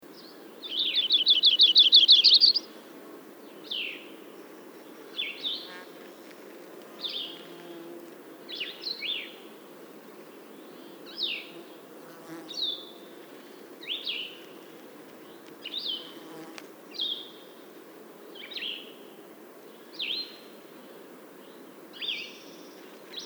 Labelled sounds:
Audubon's Warbler (Setophaga auduboni)
- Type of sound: song
- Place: near Alder Springs, Glenn County, California, United States
- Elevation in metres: 1700
- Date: 2020-06-19 08:51